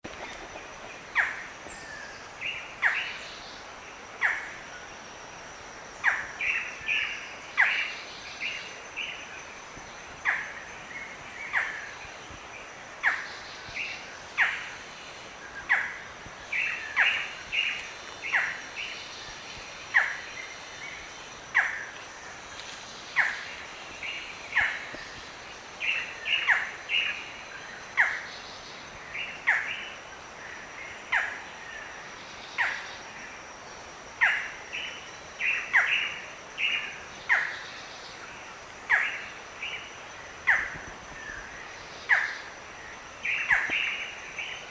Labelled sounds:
Barred Forest Falcon (Micrastur ruficollis)
- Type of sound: call
- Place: Green Trail, Reserva Ecológica de Guapiaçu, RJ, Brazil
- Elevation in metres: 170
- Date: 2017-10-21 08:30
- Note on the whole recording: Bird heard initially and then used playback to get a look. Mature Atlantic rain forest, about 50ft away